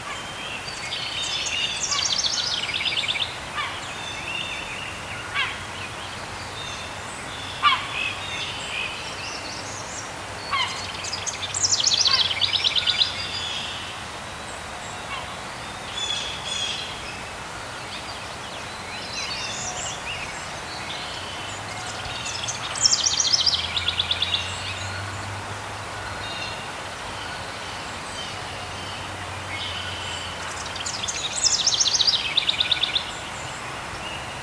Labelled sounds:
House Wren (Troglodytes aedon)
- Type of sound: song
- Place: Hawk Rise Sanctuary (near Linden), Union County, New Jersey, United States
- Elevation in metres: 0
- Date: 2020-05-04 07:30
- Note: Hardwood forest